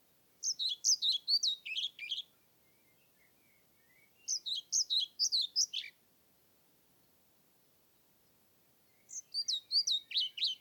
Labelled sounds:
European Pied Flycatcher (Ficedula hypoleuca)
- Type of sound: song